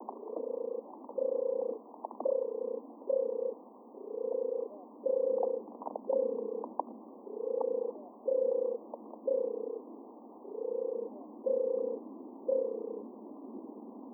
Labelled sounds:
European Turtle Dove (Streptopelia turtur)
- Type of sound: song
- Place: Zeewolde, Zeewolde, Flevoland, Netherlands
- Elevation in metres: 0
- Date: 2016-04-20 12:34